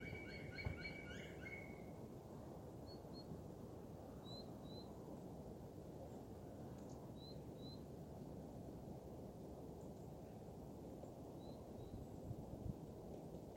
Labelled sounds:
Black Woodpecker (Dryocopus martius)
- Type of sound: call
- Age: adult
- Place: Stockholm, Stockholm Municipality, Stockholm County, Sweden
- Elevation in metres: 0
- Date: 2023-03-02 08:30